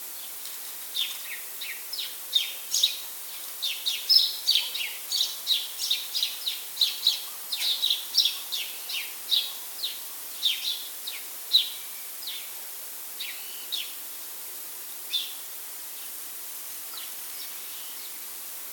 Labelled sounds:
House Sparrow (Passer domesticus)
- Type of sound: call
- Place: Quinta dos Pinheiros, Lagos, Faro, Portugal
- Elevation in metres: 30
- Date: 2014-08-17 11:00